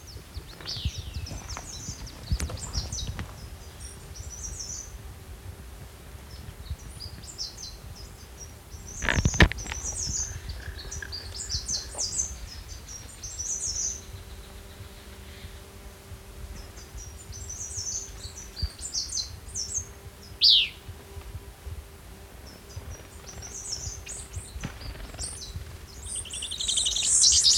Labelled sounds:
White-lored Warbler (Myiothlypis conspicillata)
- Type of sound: duet, song
- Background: Elaenia frantzii (call), Basileuterus basilicus (song), Atlapetes melanocephala (cascade), Pionus sordidus (call), Geotrygon linearis (song), Grallaria bangsi (call), Patagioenas fasciata (song)
- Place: Magdalena: San Lorenzo ridge, Sierra Nevada de Santa Marta, Colombia
- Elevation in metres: 2220
- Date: 2007-02-07 06:45
- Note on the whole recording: First 150 s natural, rest after playback. Humid forest. Krabbe (2008) cut 1. Tape reference: A 368-401, 403-415